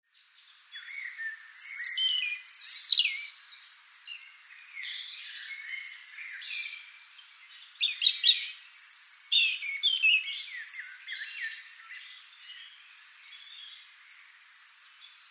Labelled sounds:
European Robin (Erithacus rubecula)